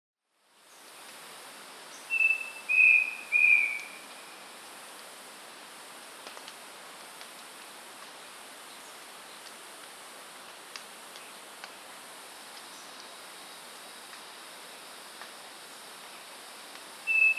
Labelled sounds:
Brush Cuckoo (Cacomantis variolosus)
- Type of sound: song
- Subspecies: addendus
- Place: Aiope headwaters, Kunua District, Autonomous Region of Bougainville, Papua New Guinea
- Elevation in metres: 1440
- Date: 2019-10-31 10:25